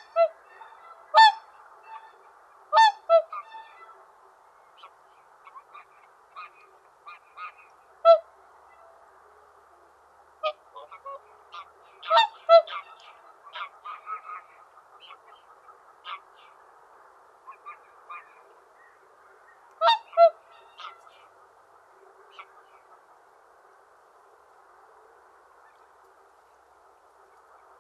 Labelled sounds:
Whooper Swan (Cygnus cygnus)
- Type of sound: call